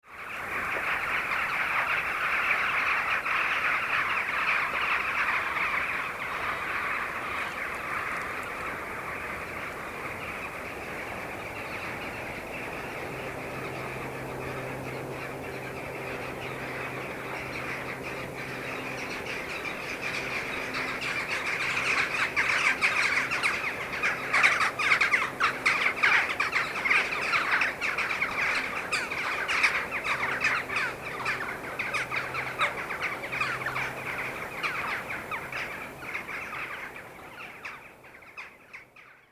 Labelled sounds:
Western Jackdaw (Coloeus monedula)
- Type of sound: call
- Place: Send, Surrey, England, United Kingdom
- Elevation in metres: 25